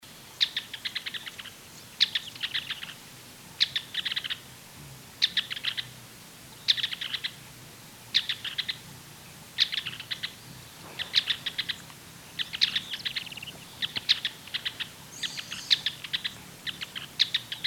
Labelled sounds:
Zimmer's Tapaculo (Scytalopus zimmeri)
- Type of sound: song
- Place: Salta: Finca El Candado, Argentina
- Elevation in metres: 2900
- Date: 2012-11-11 09:00